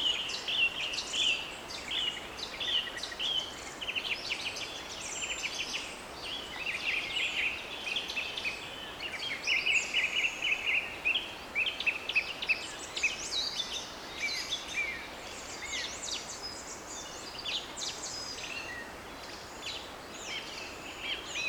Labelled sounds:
Song Thrush (Turdus philomelos)
- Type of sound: song